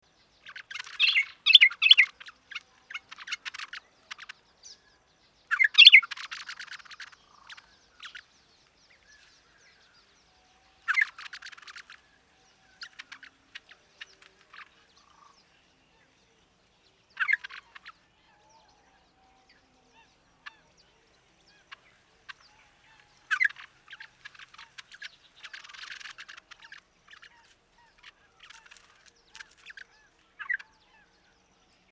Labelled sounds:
Lesser Swamp Warbler (Acrocephalus gracilirostris)
- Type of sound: call, song
- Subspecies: parvus
- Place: Lake Awassa, Ethiopia
- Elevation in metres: 1700
- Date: 2015-01-09 14:20